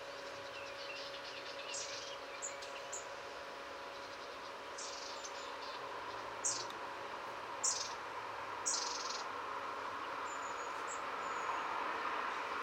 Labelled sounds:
Long-tailed Tit (Aegithalos caudatus)
- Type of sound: call